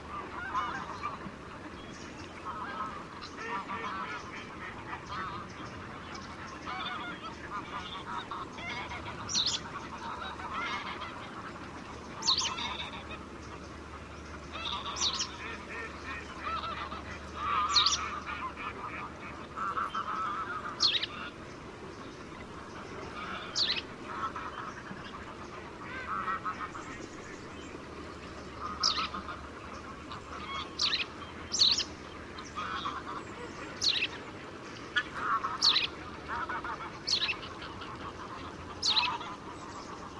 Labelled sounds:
White Wagtail (Motacilla alba)
- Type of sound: call